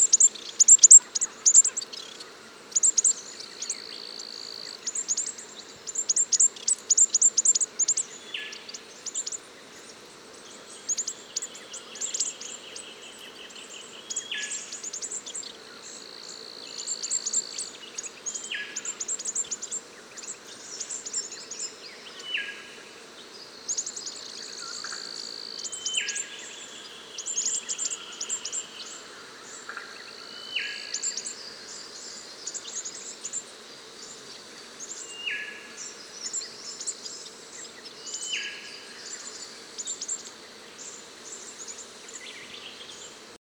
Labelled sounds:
Buff-rumped Thornbill (Acanthiza reguloides)
- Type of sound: call